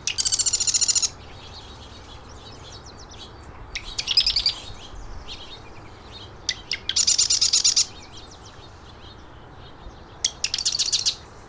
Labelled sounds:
Marsh Wren (Cistothorus palustris)
- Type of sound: song